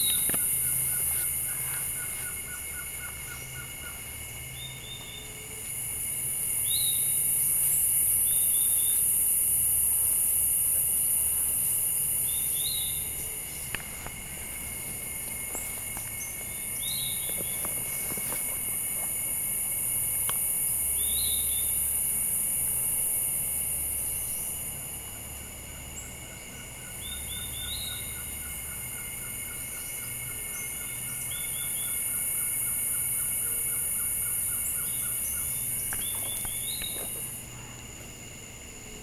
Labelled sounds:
Piratic Flycatcher (Legatus leucophaius)
- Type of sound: call
- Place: Carara National Park, Puntarenas Province, Costa Rica
- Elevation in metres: 20
- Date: 2020-03-03 10:30
- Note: Remained unseen